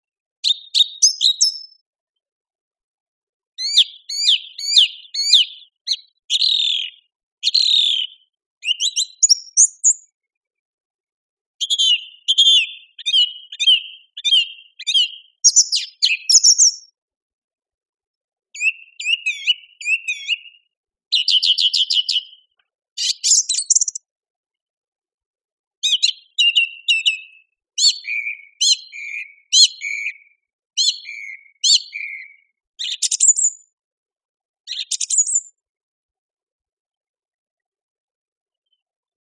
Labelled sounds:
Song Thrush (Turdus philomelos)
- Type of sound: song